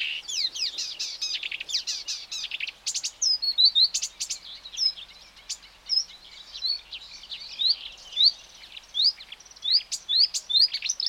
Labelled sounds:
Marsh Warbler (Acrocephalus palustris)
- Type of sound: song